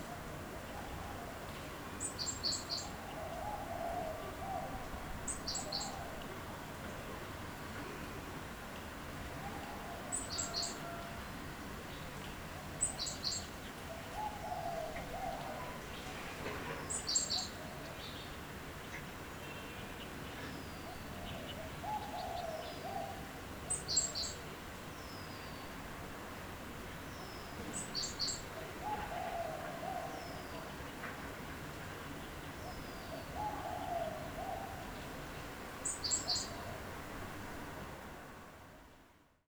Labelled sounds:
Japanese Tit (Parus minor)
- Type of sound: call